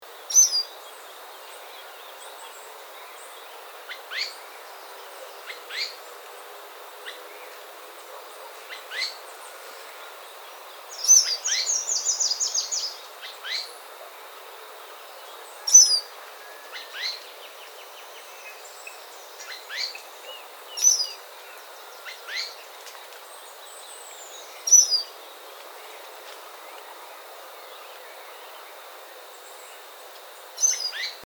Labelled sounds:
Scrub Tanager (Stilpnia vitriolina)
- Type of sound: call
- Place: El 18, Valle del Cauca, Colombia
- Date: 2008-07-17 07:00